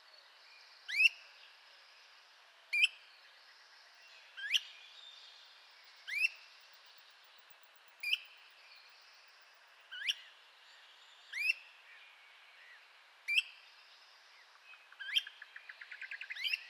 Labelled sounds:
Nutting's Flycatcher (Myiarchus nuttingi)
- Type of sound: dawn song